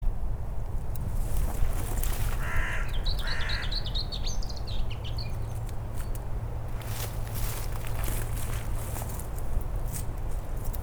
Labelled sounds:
Lesser Whitethroat (Curruca curruca)
- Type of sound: song
- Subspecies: blythi
- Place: Noyabrsk, Gorod Noyabr'sk, Yamalo-Nenetskiy, Russian Federation
- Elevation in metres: 90
- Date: 2018-05-31 10:00